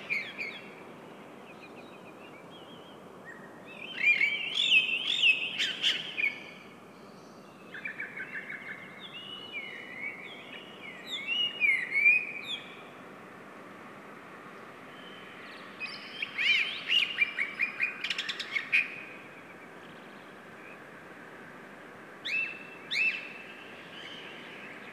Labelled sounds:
Chinese Blackbird (Turdus mandarinus)